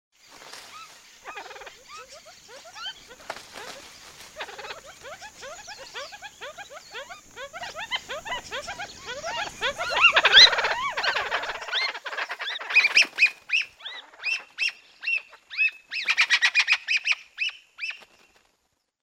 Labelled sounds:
Chaco Chachalaca (Ortalis canicollis)
- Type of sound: call
- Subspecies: canicollis
- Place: Reserva El Bagual, Formosa, Argentina